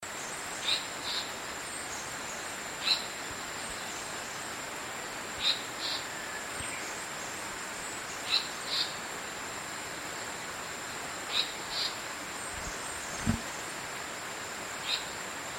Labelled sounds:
Japanese Paradise Flycatcher (Terpsiphone atrocaudata)
- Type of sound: call
- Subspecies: illex
- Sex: female
- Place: Kunigami, Okinawa Prefecture, Japan
- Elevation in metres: 180
- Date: 2014-08-10 06:30
- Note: Female calling. 2 fledglings present but silent